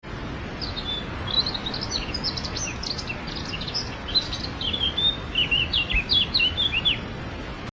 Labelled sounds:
Eurasian Blackcap (Sylvia atricapilla)
- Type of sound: song
- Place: Villar d'arêne, France
- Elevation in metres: 1600
- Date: 2007-05-21
- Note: mimicry European robin